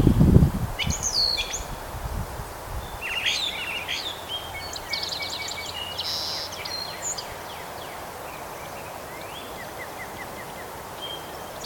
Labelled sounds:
Brown Thrasher (Toxostoma rufum)
- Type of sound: song